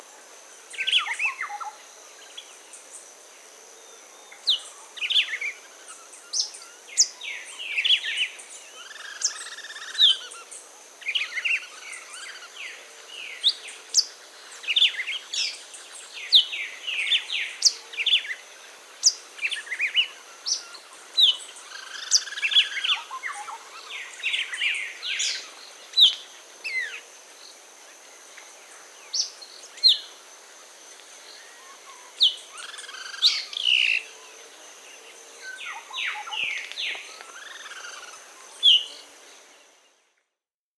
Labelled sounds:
Thick-billed Euphonia (Euphonia laniirostris)
- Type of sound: call, song
- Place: Mana Dulce, Cundinamarca, Colombia
- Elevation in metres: 380
- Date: 2020-04-12 07:15